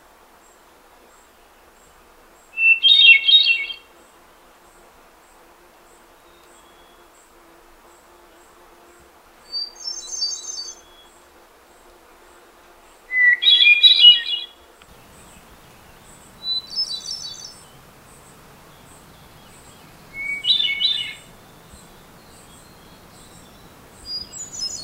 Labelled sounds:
Hermit Thrush (Catharus guttatus)
- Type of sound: song